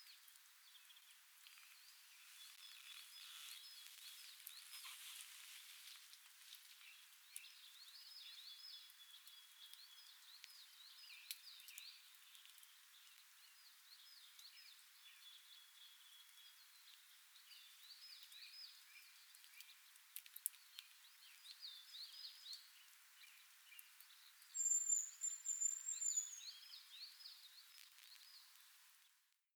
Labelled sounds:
Hazel Grouse (Tetrastes bonasia)
- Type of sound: song